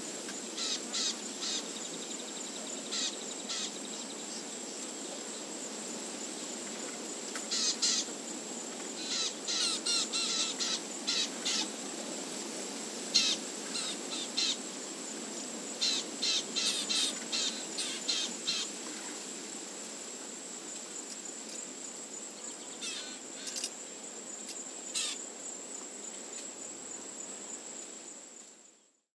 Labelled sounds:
Rattling Cisticola (Cisticola chiniana)
- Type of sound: call